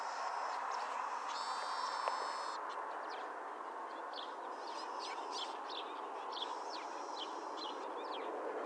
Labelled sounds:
Trumpeter Finch (Bucanetes githagineus)
- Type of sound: call, song
- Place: Sijilmassa, Errachidia Province, Drâa-Tafilalet, Morocco
- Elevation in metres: 750
- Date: 2024-03-08 08:30